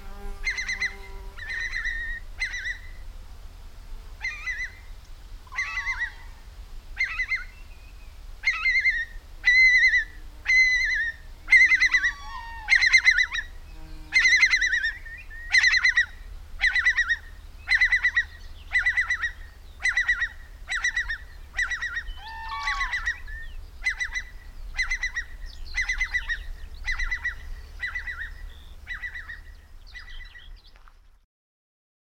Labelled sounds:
Eurasian Curlew (Numenius arquata)
- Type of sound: alarm call